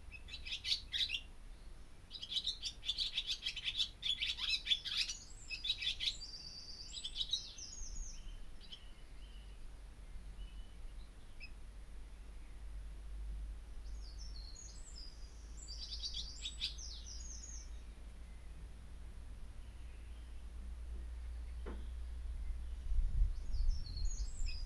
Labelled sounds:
Barn Swallow (Hirundo rustica)